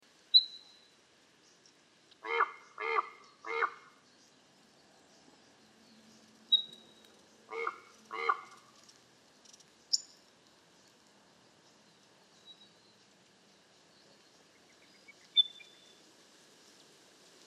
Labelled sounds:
Abert's Towhee (Melozone aberti)
- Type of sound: call
- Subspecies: aberti
- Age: adult
- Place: Portal, Arizona, United States
- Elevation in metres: 1400
- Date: 2020-09-14 10:12